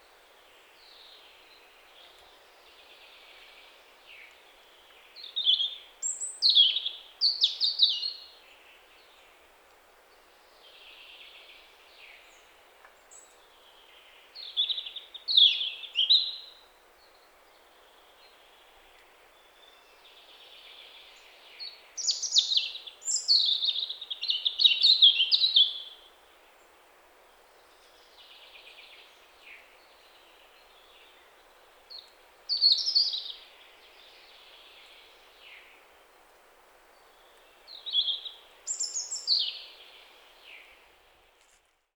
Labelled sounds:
European Robin (Erithacus rubecula)
- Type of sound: song